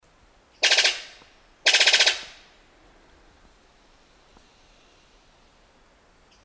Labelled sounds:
Brown Sicklebill (Epimachus meyeri)
- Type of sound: song
- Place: Kumul Lodge, Enga province, Papua New Guinea
- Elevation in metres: 2600
- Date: 2007-06-24 15:40